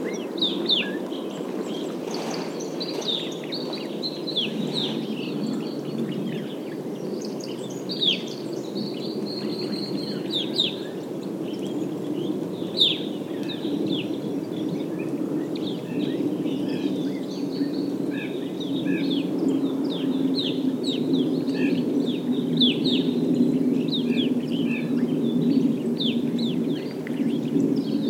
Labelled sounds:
Evening Grosbeak (Hesperiphona vespertina)
- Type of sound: call, flight call
- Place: Grassy Hollow, Angeles National Forest, Los Angeles County, California, United States
- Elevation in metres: 2200
- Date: 2020-01-25 08:16
- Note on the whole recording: Type 1 evening grosbeak flight calls, trills, and other vocalizations. Type 2 red crossbill songs and toops are also audible. Habitat: open Jeffrey pine and white fir forest. Equipment: Sony PCM-M10, Sennheiser ME62, and a Telinga 22 inch parabola hand-held